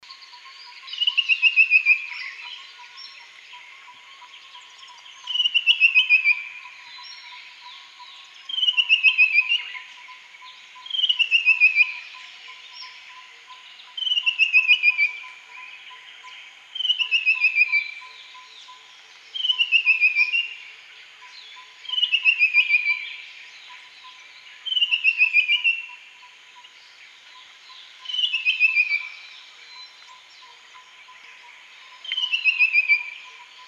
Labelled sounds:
Bocage's Bushshrike (Chlorophoneus bocagei)
- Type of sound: song
- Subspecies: jacksoni
- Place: Rondo Retreat garden and nearby trail system, Kakamega Forest, Kakamega County, Kenya
- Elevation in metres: 1600
- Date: 2018-11-22 07:17